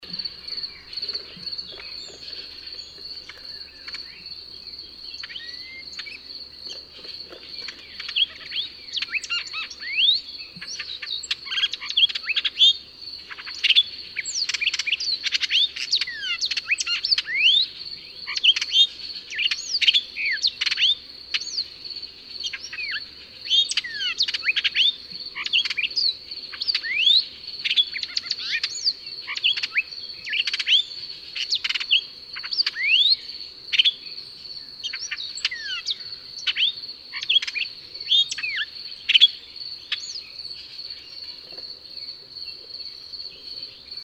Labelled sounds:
Hooded Oriole (Icterus cucullatus)
- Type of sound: dawn song
- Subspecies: nelsoni
- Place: Portal, Arizona, United States
- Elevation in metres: 1400
- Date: 2014-07-15 04:53
- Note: flight with audible wingbeats at start, moved again quickly, then started to sing from high in a cypress tree, flew off at end; as example of apparent appropriation in the song, I think the note at 0:20.1 is Brown-crested Flycatcher adoption, perhaps 0:15.6 is Cactus Wren; Individual No 1, 2nd recording on this date